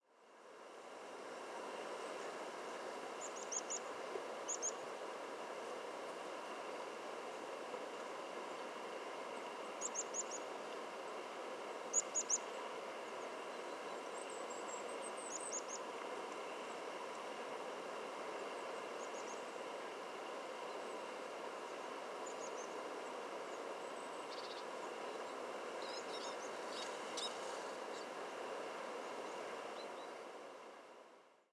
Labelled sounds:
Meadow Pipit (Anthus pratensis)
- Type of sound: call, flight call
- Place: Landsort, Nynäshamn Municipality, Stockholms län, Sweden
- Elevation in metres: 10
- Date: 2023-09-29 09:00